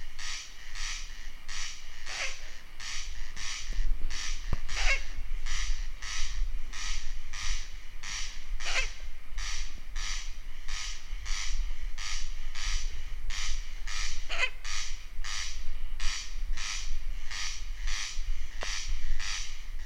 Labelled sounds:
Ural Owl (Strix uralensis)
- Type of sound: call